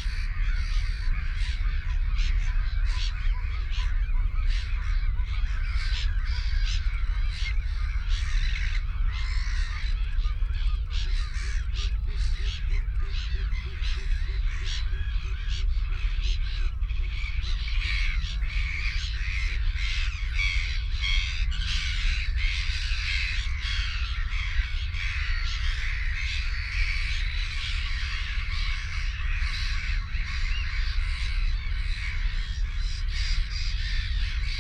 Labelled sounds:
Black-headed Gull (Chroicocephalus ridibundus)
- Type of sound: call